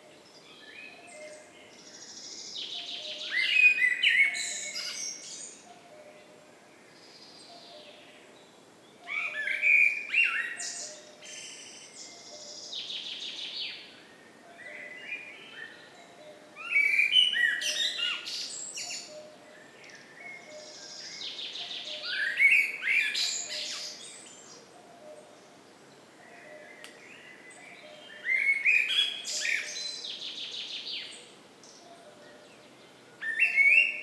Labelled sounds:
Common Blackbird (Turdus merula)
- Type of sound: song